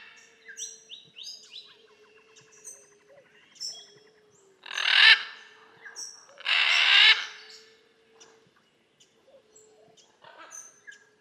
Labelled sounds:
Military Macaw (Ara militaris)
- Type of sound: call